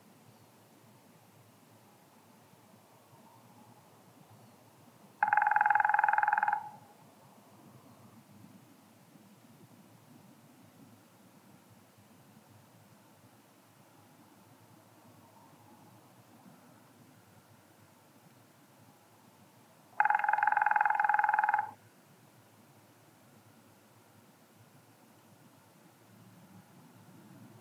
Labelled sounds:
Grey-headed Woodpecker (Picus canus)
- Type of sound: drumming